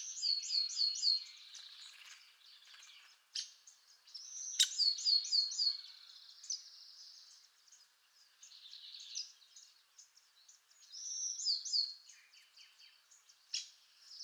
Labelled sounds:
Bewick's Wren (Thryomanes bewickii)